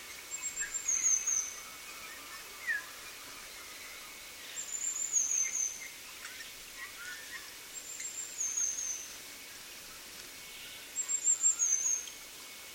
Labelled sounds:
Eurasian Blue Tit (Cyanistes caeruleus)